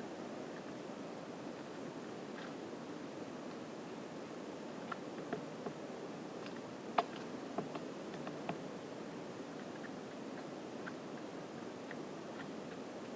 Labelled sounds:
Great Spotted Woodpecker (Dendrocopos major)